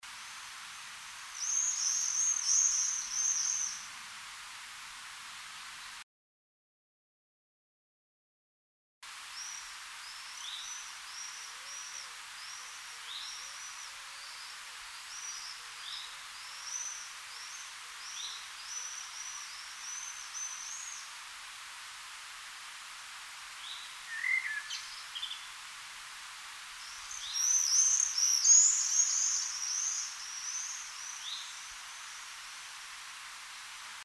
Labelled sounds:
Common Swift (Apus apus)
- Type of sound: call
- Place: Fürstenfeldbruck, Oberbayern, Bayern, Germany
- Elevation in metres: 500
- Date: 2017-06-23 21:30
- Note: Collage of swifts calling while flying over me. Editing: High-pass filter, cutoff frequency 1kHz, some amplification. Equipment: Olympus WS-822 digital recorder with Audio-technica ATR 6550 shotgun